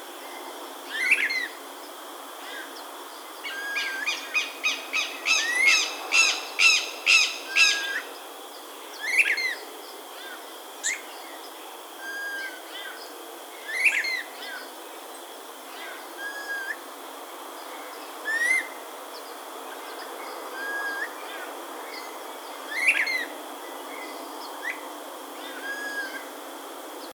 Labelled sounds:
Swainson's Flycatcher (Myiarchus swainsoni)
- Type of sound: song